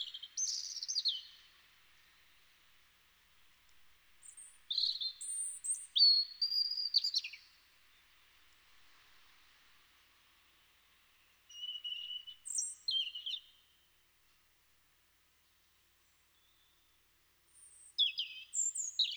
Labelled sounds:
European Robin (Erithacus rubecula)